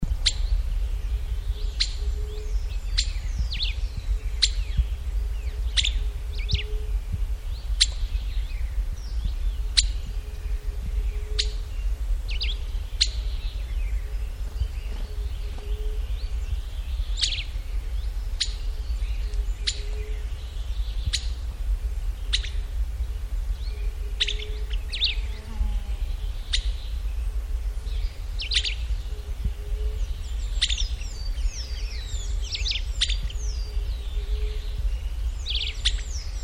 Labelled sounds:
Streaked Flycatcher (Myiodynastes maculatus)
- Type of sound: call, chatter
- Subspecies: solitarius
- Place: Salta: Quebrada de la Horqueta 3, Argentina
- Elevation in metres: 1100
- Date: 2022-12-18 06:35